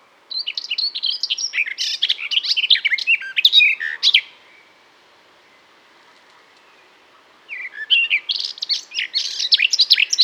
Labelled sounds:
Garden Warbler (Sylvia borin)
- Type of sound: song